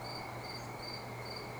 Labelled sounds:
Chipping Sparrow (Spizella passerina)
- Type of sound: flight call
- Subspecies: arizonae
- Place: Lafayette, Boulder, Colorado, United States
- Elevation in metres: 1600
- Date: 2013-08-30 05:00
- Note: Chipping Sparrows are frequent nocturnal migrants over eastern Colorado from mid-July through mid-September. This is a typical flight call, recorded during astronomical dawn, as a moderate night flight was winding down